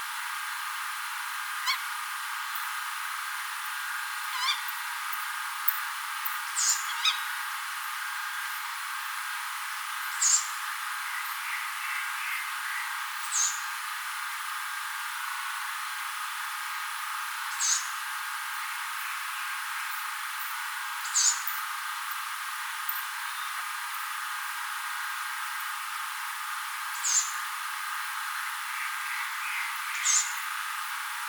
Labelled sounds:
Tawny Owl (Strix aluco)